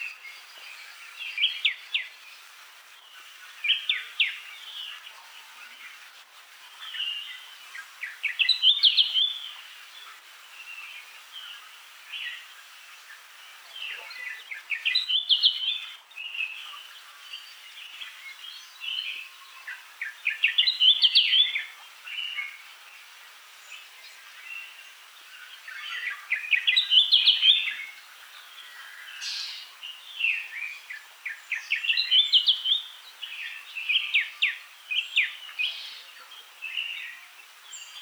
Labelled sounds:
Black-and-white Shrike-flycatcher (Bias musicus)